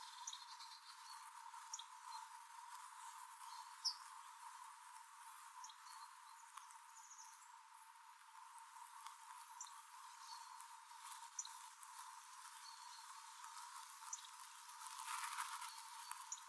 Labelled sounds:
Yellowhammer (Emberiza citrinella)
- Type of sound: call